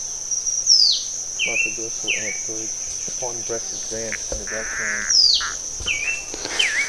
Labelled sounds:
Fawn-breasted Wren (Cantorchilus guarayanus)
- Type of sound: song
- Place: Pousada o Pantaneiro, Transpantaneira Hwy., Mato Grosso, Brazil
- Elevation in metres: 110
- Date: 1993-11-17